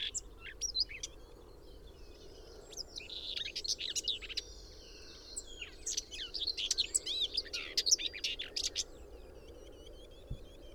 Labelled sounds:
Common Whitethroat (Curruca communis)
- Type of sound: song